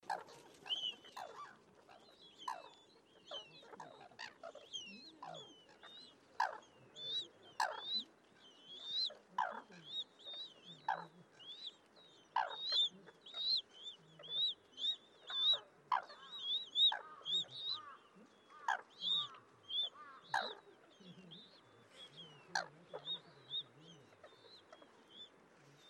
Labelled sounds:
Red-crowned Crane (Grus japonensis)
- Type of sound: call
- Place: Kushiro, Japan
- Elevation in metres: 40
- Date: 2015-01-20 14:00
- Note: grunt calls while feeding. High pitched calls are juvenile birds